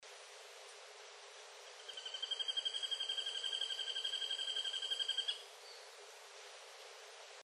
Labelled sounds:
Red-stained Woodpecker (Veniliornis affinis)
- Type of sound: song
- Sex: male
- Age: adult
- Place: Fazenda Bananeiras, Estação Ecológica de Murici, State of Alagoas, Brazil
- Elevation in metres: 550
- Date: 2010-04-25 07:00